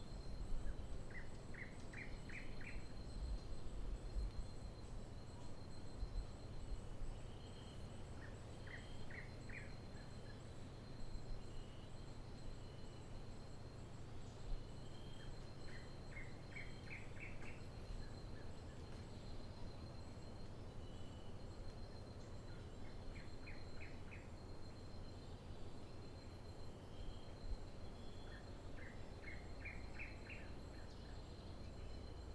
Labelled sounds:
Black Antbird (Cercomacroides serva)
- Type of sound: song
- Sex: female, male
- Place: Wayra reserve (near La Merced de Jondachi), Cantón Archidona, Napo, Ecuador
- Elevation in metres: 1300
- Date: 2023-11-21 06:00
- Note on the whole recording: A few minutes after dawn